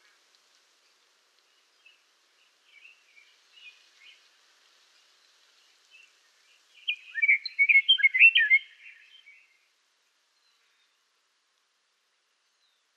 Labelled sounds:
Scott's Oriole (Icterus parisorum)
- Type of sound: song